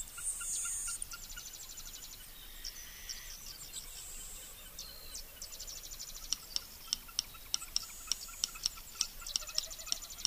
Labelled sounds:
Yellow Rail (Coturnicops noveboracensis)
- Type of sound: song